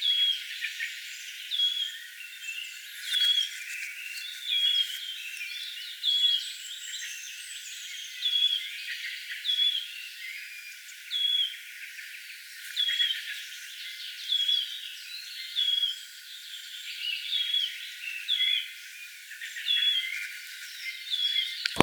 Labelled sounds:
Wood Warbler (Phylloscopus sibilatrix)
- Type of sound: alarm call